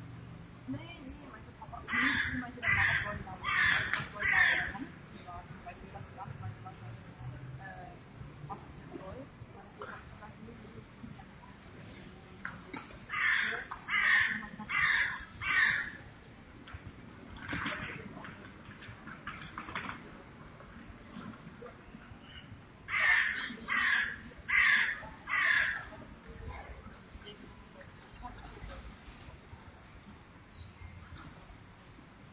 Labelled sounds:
Hooded Crow (Corvus cornix)
- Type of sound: song